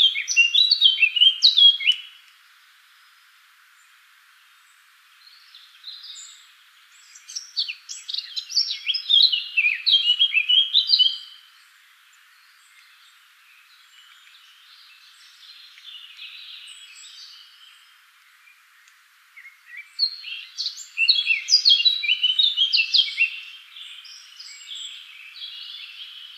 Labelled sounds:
Eurasian Blackcap (Sylvia atricapilla)
- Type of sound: song